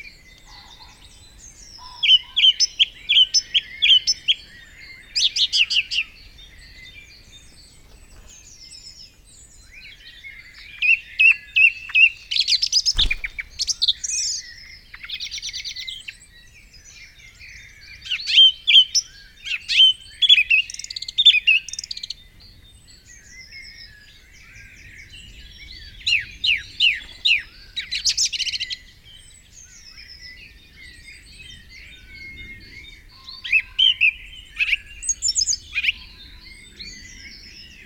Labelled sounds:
Song Thrush (Turdus philomelos)
- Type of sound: song